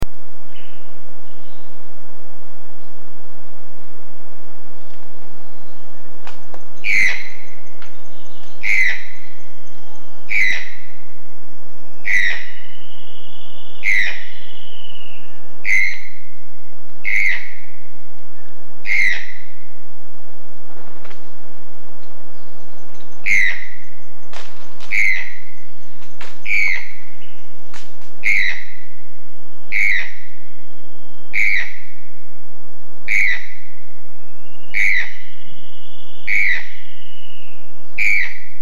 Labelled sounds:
Channel-billed Toucan (Ramphastos vitellinus)
- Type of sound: song
- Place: Reserva Ecológica de Guapiaçu, RJ, Brazil
- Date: 2007-06-27 9:25